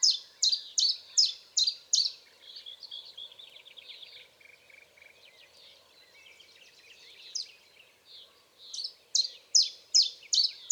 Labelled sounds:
Common Chiffchaff (Phylloscopus collybita)
- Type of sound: song